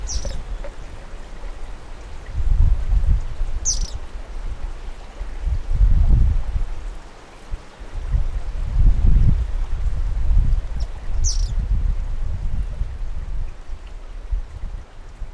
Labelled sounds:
Cinnamon Flycatcher (Pyrrhomyias cinnamomeus)
- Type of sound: duet
- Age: adult
- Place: Villamaría, Caldas, Colombia
- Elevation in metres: 2300
- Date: 2021-01-07 10:50